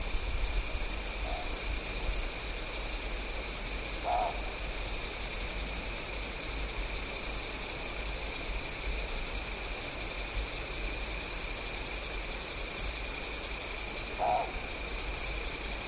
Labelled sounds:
Moluccan Scops Owl (Otus magicus)
- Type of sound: song
- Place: Buru, Indonesia
- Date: 1999-01-01